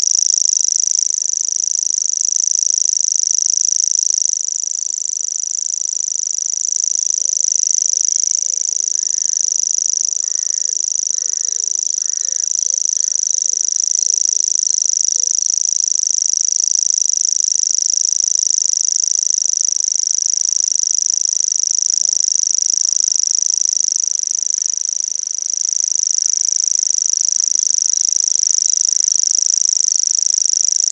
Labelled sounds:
Common Grasshopper Warbler (Locustella naevia)
- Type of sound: song